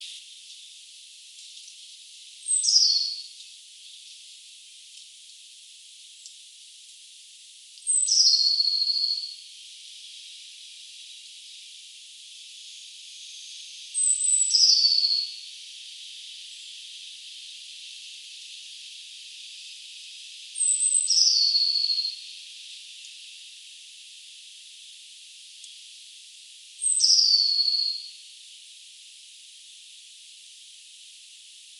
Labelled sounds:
Eurasian Blue Tit (Cyanistes caeruleus)
- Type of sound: song
- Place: Augsburg, Vogelmauer 13, Germany
- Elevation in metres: 480
- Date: 2016-01-25 10:30